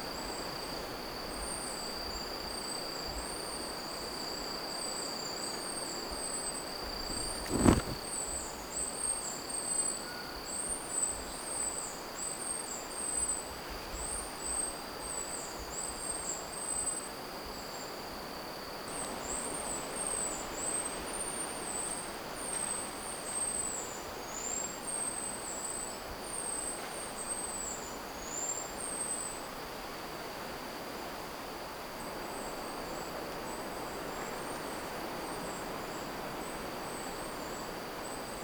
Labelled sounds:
Bagobo Babbler (Leonardina woodi)
- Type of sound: song